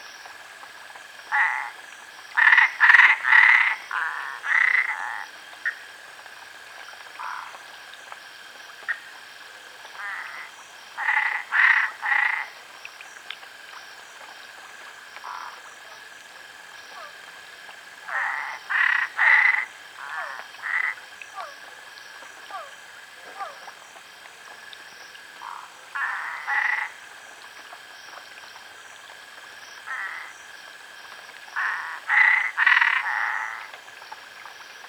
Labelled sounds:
Yellow-spotted Treefrog (Boana albopunctata)
- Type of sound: advertisement call
- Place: Córrego da Capivara, Cotia, São Paulo, Brazil
- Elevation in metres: 820
- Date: 1995-01-18 20:20